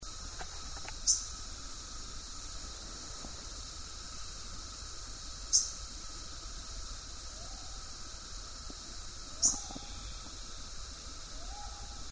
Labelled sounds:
Sulawesi Bush Warbler (Locustella castanea)
- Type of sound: call
- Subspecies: sspp
- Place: Sulawesi: nr Molino, Lompobattang Mts, Indonesia
- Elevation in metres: 1200
- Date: 2011-08-27 08:25
- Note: not seen. Taxonomy of the B. castaneus group needs revision